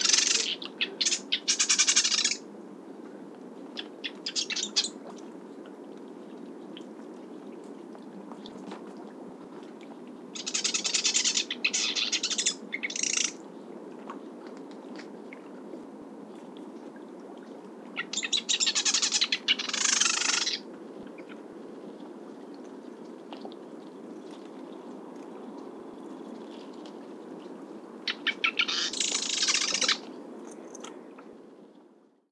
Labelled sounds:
Marsh Wren (Cistothorus palustris)
- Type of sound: song